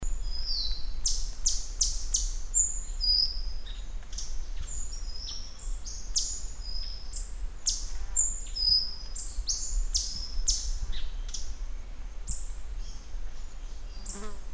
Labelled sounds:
Scaly-breasted Hummingbird (Phaeochroa cuvierii)
- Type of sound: song
- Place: Chan Chich lodge, Belize
- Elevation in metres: 140
- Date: 2019-03-07 11:12